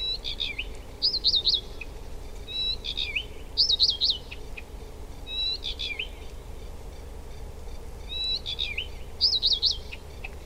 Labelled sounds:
Blyth's Reed Warbler (Acrocephalus dumetorum)